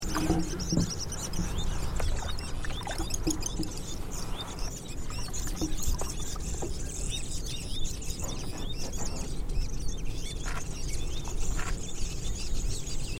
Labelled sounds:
Vieillot's Black Weaver (Ploceus nigerrimus)
- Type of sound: song
- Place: Mbam et Djerem National Park, Sanaga river, near to the WCS research station for Chimpanzee studies, Cameroon
- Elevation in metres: 700
- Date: 2019-03-04 16:00
- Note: Another recording of the same colony as XC465347 but 5? minutes later